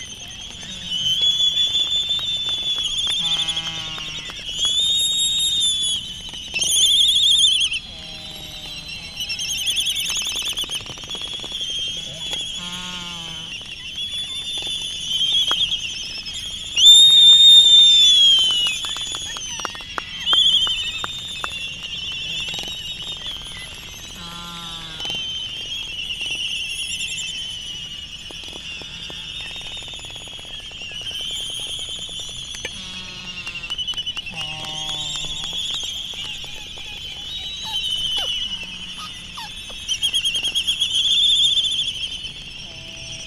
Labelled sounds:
Laysan Albatross (Phoebastria immutabilis)